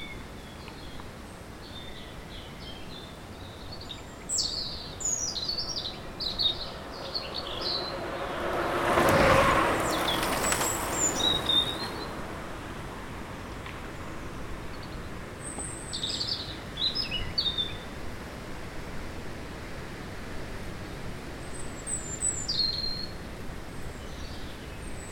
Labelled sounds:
European Robin (Erithacus rubecula)
- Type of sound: song